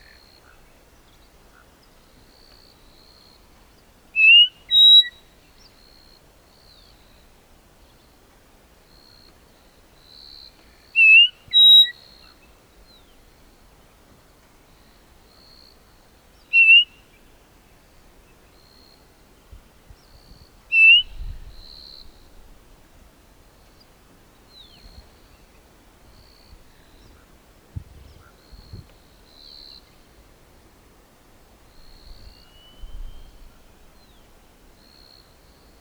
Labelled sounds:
Eastern Clapper Lark (Mirafra fasciolata)